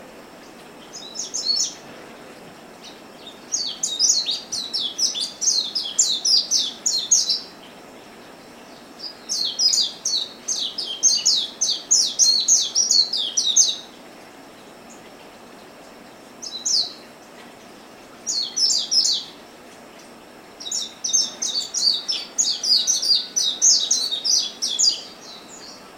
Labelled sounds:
Warbling White-eye (Zosterops japonicus)
- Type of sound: song
- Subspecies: japonicus
- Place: Honkomagome Station (near Bunkyo), Tokyo, Japan
- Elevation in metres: 30
- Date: 2014-04-08 08:30